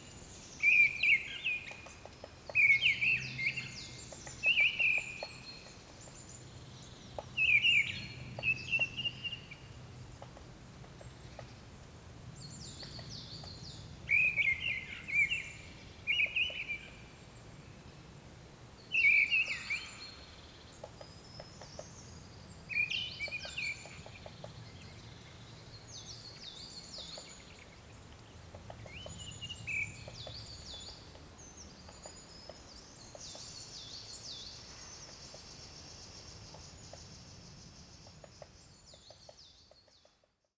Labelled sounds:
Mistle Thrush (Turdus viscivorus)
- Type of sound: song